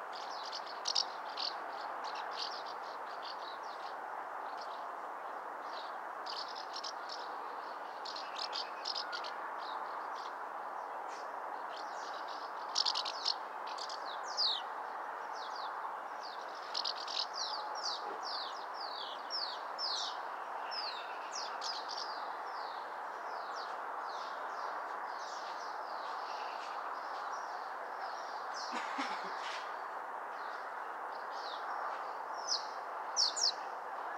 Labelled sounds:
Common House Martin (Delichon urbicum)
- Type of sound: flight call